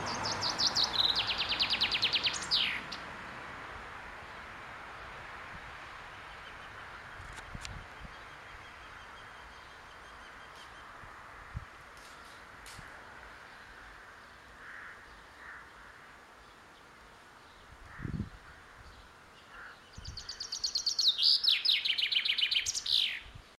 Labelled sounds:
Common Chaffinch (Fringilla coelebs)
- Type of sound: song